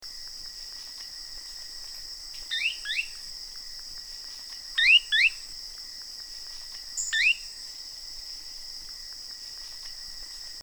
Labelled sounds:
Dwarf Tyrant-Manakin (Tyranneutes stolzmanni)
- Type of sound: call
- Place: Mitu, Vaupes, Colombia
- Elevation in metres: 190
- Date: 2011-06-13 09:00